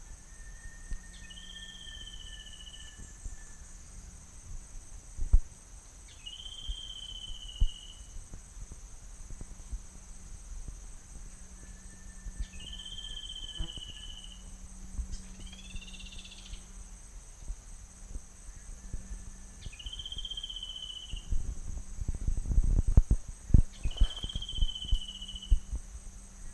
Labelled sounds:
Trilling Gnatwren (Ramphocaenus melanurus)
- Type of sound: song
- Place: Panama Pipeline Road, Colon, Panama
- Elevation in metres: 100
- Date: 2007-11-22